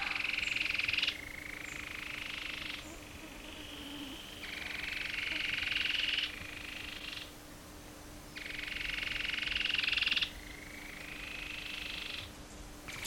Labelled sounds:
Cherrie's Antwren (Myrmotherula cherriei)